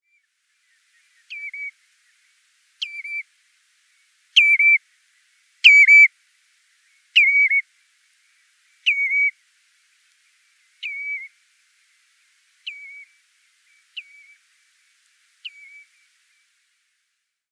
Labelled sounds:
Common Redshank (Tringa totanus)
- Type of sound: calls when flying
- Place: Helmsand, Elpersbuettel, Dithmarschen, Germany
- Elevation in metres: 0
- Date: 2008-05-04
- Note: shore of wadden sea